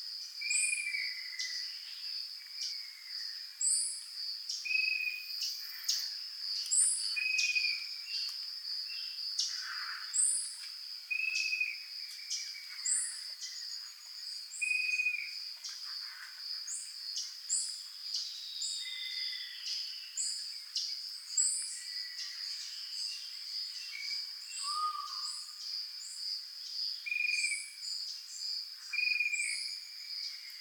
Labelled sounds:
White-bellied Pygmy Tyrant (Myiornis albiventris)
- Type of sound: call